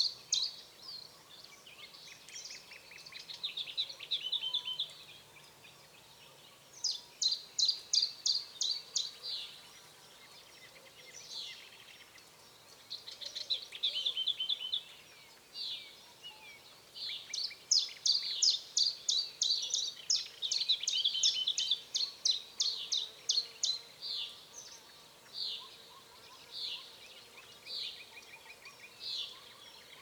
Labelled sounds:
Common Chiffchaff (Phylloscopus collybita)
- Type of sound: song